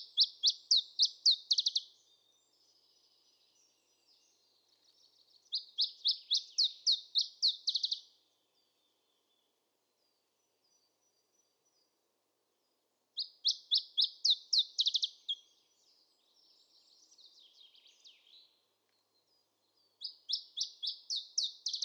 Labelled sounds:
Iberian Chiffchaff (Phylloscopus ibericus)
- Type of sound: song